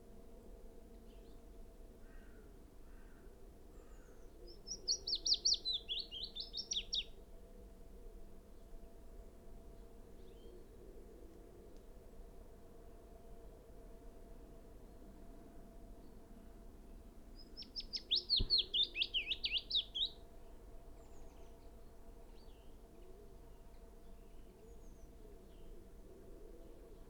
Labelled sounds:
Willow Warbler (Phylloscopus trochilus)
- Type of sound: song